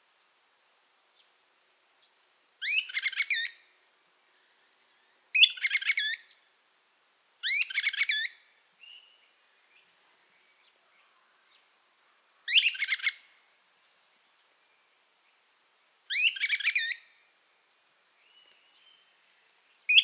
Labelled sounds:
Nutting's Flycatcher (Myiarchus nuttingi)
- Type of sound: call